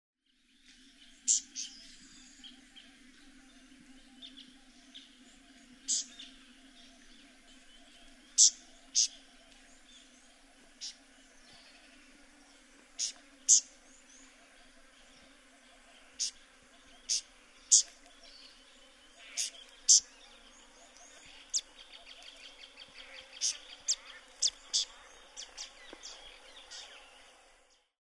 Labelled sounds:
Tawny-flanked Prinia (Prinia subflava)